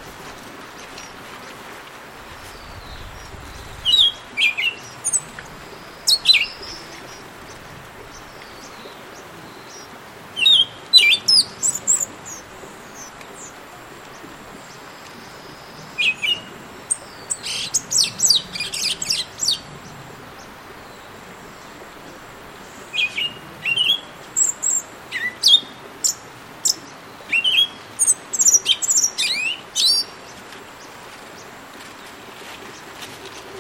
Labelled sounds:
Pale-eyed Thrush (Turdus leucops)
- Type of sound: song